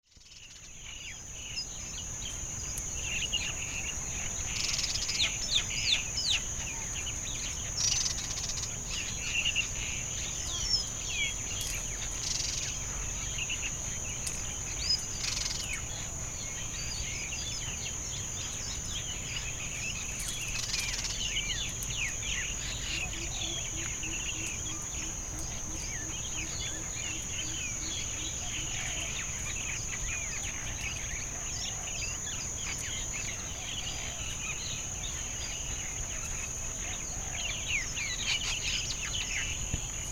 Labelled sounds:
Paddyfield Warbler (Acrocephalus agricola)
- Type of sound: call
- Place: Nam Kham Nature Reserve, Chiang Saen District, Chiang Rai, Thailand
- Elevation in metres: 360
- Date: 2016-02-19 10:53